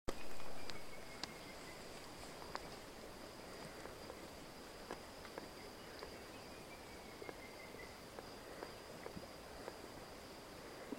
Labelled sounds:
Comoros Cuckooshrike (Ceblepyris cucullatus)
- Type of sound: call
- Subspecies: cucullatus
- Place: Mt Karthala, Comoros
- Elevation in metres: 2300
- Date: 2014-12-06 13:00
- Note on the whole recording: We heard this call a few times, each time with the cuckooshrike being seen in the vicinity though I never actually saw it making this call, which is presumed to be this species. Certainly very distinctive and unlike Madagascar Cuckooshrike. We tried it on Moheli too without success, that taxon seems very rare and Omar reckoned it was extinct!